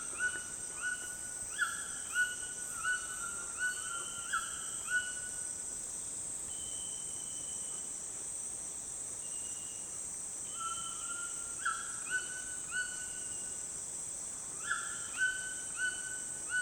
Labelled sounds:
White-throated Toucan (Ramphastos tucanus)
- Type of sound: song